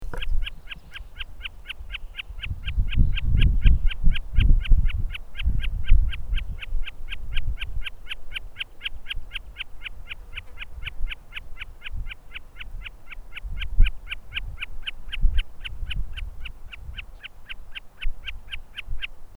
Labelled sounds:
Common Snipe (Gallinago gallinago)
- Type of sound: call
- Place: Out Skerries Airstrip (near Out Skerries), Shetland Islands, Scotland, United Kingdom
- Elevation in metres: 10
- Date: 2021-06-04 15:00
- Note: Calls from bird in marshy grass